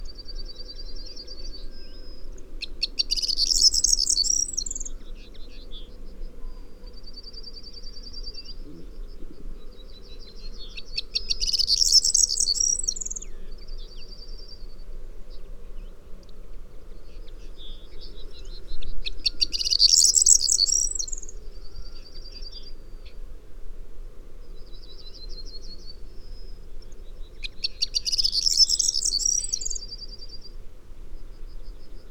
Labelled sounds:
Corn Bunting (Emberiza calandra)
- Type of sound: song
- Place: Ryedale District (near Helperthorpe), North Yorkshire, England, United Kingdom
- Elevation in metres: 80
- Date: 2010-08-01 06:24